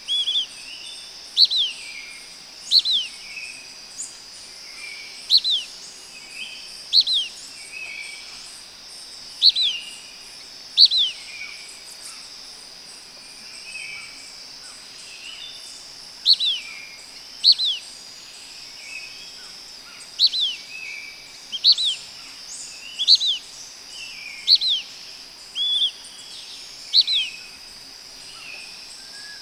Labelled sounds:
Blackish Pewee (Contopus nigrescens)
- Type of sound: dawn song